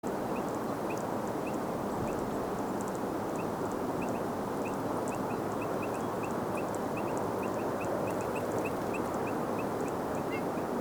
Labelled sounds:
Eurasian Bullfinch (Pyrrhula pyrrhula)
- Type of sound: call
- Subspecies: pyrrhula
- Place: Cheboksary, gorod Cheboksary, Chuvashia, Russian Federation
- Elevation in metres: 180
- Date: 2017-03-18 10:00